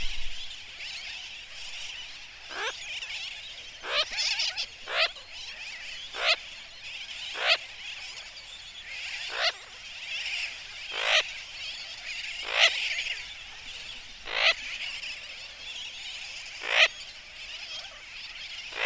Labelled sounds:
Sooty Tern (Onychoprion fuscatus)
- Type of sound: call
- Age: adult
- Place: Bird Island, Seychelles
- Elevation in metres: 0
- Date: 2018-09-16 06:00
- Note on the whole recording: aggression call to microphone, pecks mic